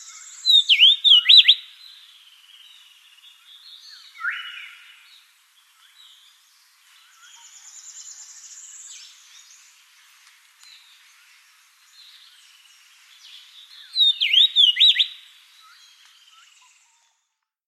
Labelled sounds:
Speckle-breasted Wren (Pheugopedius sclateri)